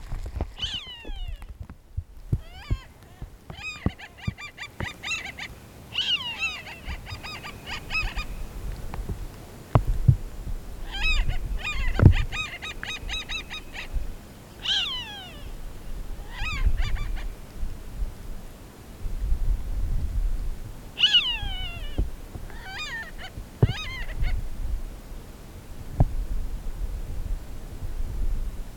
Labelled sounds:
Roadside Hawk (Rupornis magnirostris)
- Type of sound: flight call, song
- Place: Victoria, Entre Ríos, Argentina
- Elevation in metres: 10
- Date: 2021-08-03 14:00
- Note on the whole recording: Isla la Invernada 2 individuos